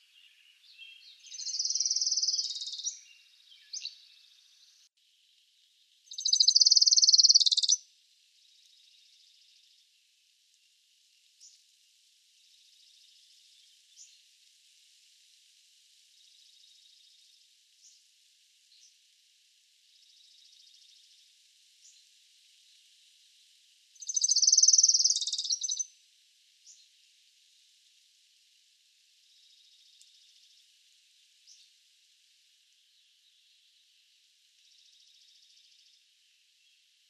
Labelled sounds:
Orange-crowned Warbler (Leiothlypis celata)
- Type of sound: song